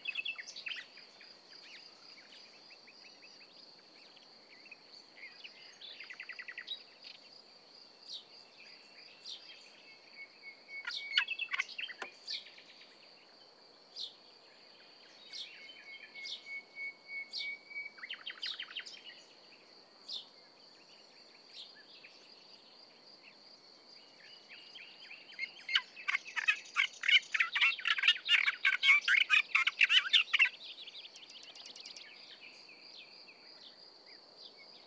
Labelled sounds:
Olive-tree Warbler (Hippolais olivetorum)
- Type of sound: song